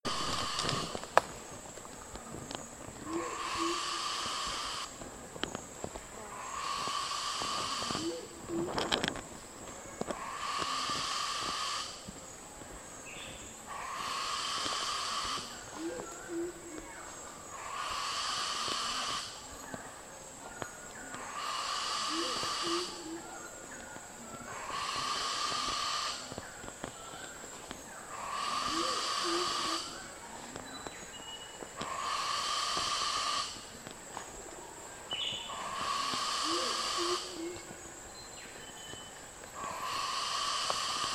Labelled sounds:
Tan-capped Catbird (Ailuroedus geislerorum)
- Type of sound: call
- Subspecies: geislerorum
- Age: adult
- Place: Karawari Lodge, Wosera-Gawi, East Sepik Province, Papua New Guinea
- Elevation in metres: 20
- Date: 2010-07-19 07:00
- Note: White-eared Catbird at that time, now Tan-capped Catbird and the typical tearing call